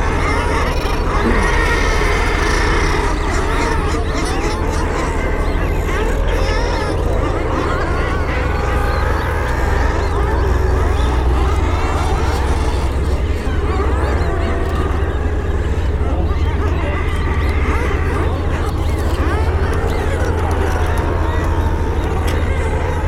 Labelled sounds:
Common Murre (Uria aalge)
- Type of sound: call